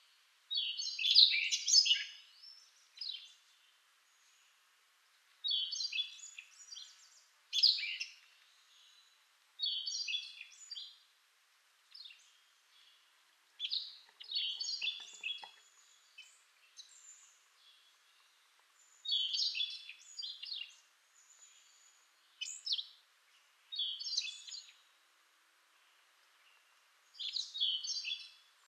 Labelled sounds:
Orange-billed Nightingale-Thrush (Catharus aurantiirostris)
- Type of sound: song